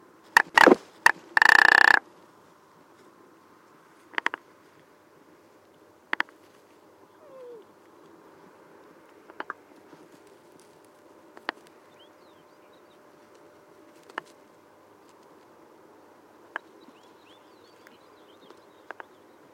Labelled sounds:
Rock Ptarmigan (Lagopus muta)
- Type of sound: call, song
- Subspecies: hyperborea
- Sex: female, male
- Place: The Vault, Longyearbyen, Svalbard, Norway
- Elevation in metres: 100
- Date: 2018-06-06 05:30
- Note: Zoom F4 Telinga PRO8. Female making descending Pjuuu sound at 0:07 . Both birds feeding actively